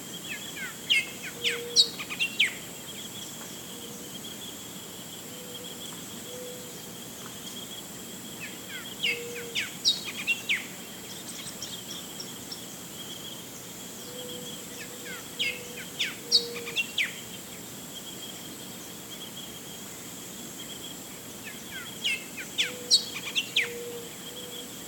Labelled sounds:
Olivaceous Saltator (Saltator olivascens)